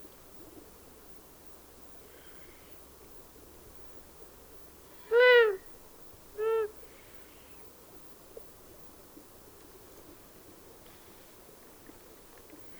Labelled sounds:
Flammulated Owl (Psiloscops flammeolus)
- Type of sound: song